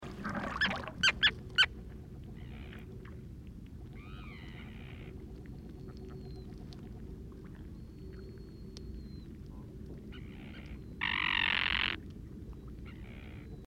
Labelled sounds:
White-cheeked Tern (Sterna repressa)
- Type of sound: call
- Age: adult
- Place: Gayal, Al Bad, Tabuk Province, Saudi Arabia
- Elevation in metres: 0
- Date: 2021-05-31 08:30